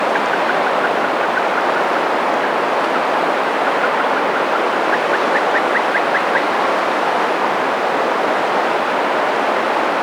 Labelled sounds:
Harlequin Duck (Histrionicus histrionicus)
- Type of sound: call, song
- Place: Northeastern Region, Iceland
- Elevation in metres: 260
- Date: 2018-07-28 18:00